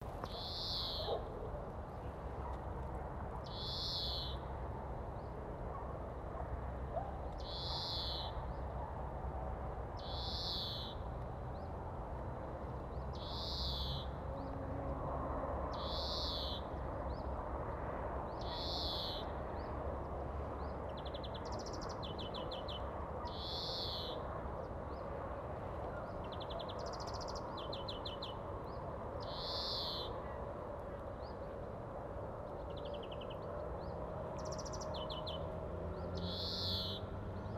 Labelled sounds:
European Greenfinch (Chloris chloris)
- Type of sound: song
- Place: Mykolaiv, Mykolaivs'kyi district, Lviv Oblast, Ukraine
- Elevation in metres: 280
- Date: 2023-07-11 21:30